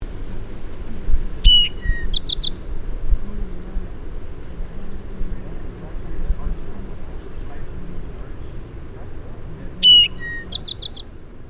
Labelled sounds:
Eastern Towhee (Pipilo erythrophthalmus)
- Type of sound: song
- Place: Missouri (near Eagle Rock), Barry County, Missouri, United States
- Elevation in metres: 320
- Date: 2017-05-06 10:52
- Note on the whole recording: Recently burned area. Some shrub/scrub. Savanna habitat. Near road, some traffic sounds. Banged the parabolic reflector once. Still a nice, clear song